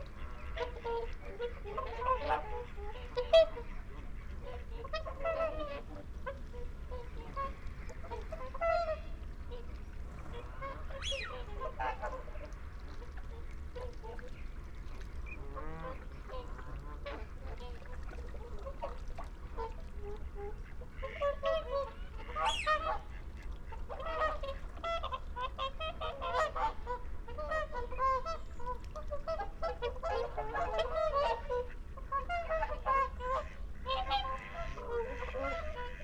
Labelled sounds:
Whooper Swan (Cygnus cygnus)